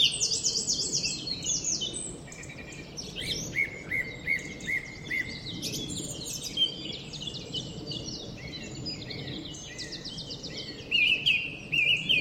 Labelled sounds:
Song Thrush (Turdus philomelos)
- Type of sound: song